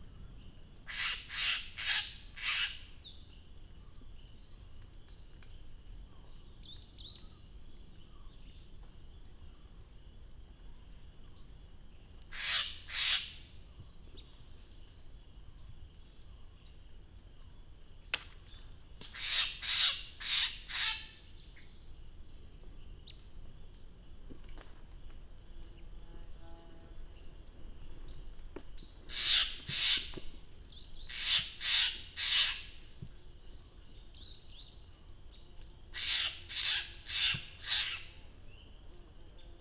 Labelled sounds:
Steller's Jay (Cyanocitta stelleri)
- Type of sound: call